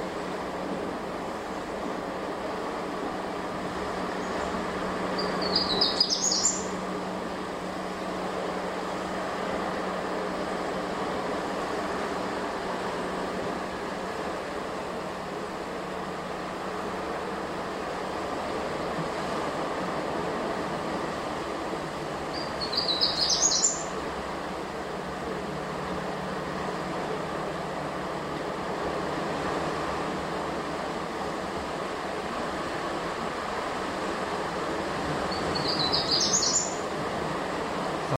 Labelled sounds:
Anjouan Sunbird (Cinnyris comorensis)
- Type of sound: song